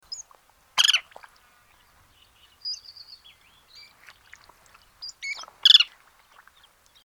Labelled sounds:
Collared Pratincole (Glareola pratincola)
- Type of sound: call
- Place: Chikuni, Bangweulu, Zambia
- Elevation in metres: 1200
- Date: 2022-09-19 10:00
- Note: call from ground